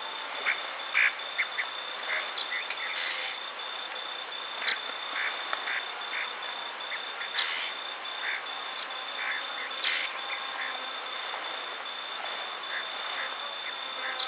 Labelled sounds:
Flavescent Bulbul (Pycnonotus flavescens)
- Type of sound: song